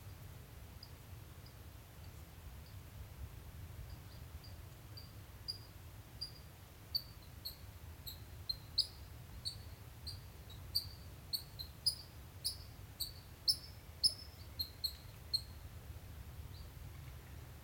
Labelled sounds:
Eurasian Coot (Fulica atra)
- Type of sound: call
- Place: Monte Gordo, Vila Real de Santo António, Faro District, Portugal
- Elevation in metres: 0
- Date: 2022-02-12 12:30